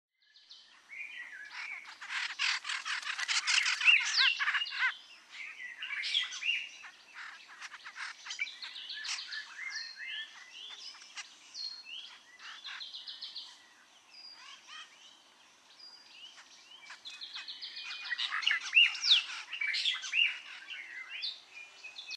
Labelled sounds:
Yellow-bellied Greenbul (Chlorocichla flaviventris)
- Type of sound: call
- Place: St Lucia area, Kwazulu-Natal, South Africa
- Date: 2014-11-02 06:00